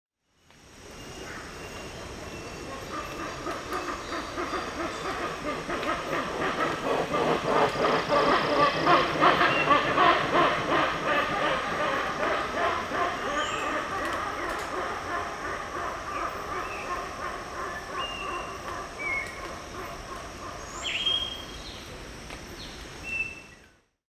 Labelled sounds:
Blyth's Hornbill (Rhyticeros plicatus)
- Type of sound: flight call, wingbeats
- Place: near Malagufuk, Klasow Valley, Sorong, Papua Barat, Indonesia
- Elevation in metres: 100
- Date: 2019-08-19 08:00